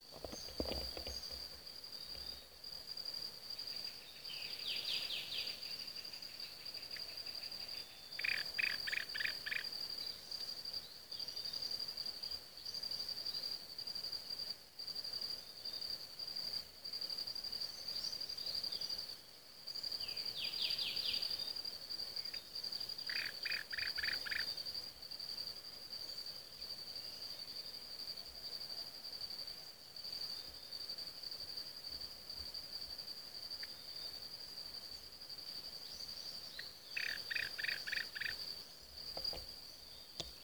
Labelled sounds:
Ochre-faced Tody-Flycatcher (Poecilotriccus plumbeiceps)
- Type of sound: song
- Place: Poções, Bahia, Brazil
- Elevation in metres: 1000
- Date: 2016-10-22 10:00